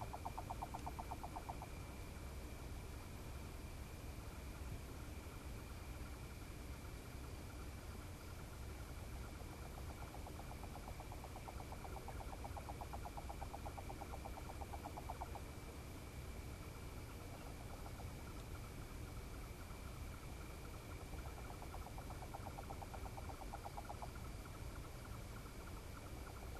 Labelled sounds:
Red-necked Nightjar (Caprimulgus ruficollis)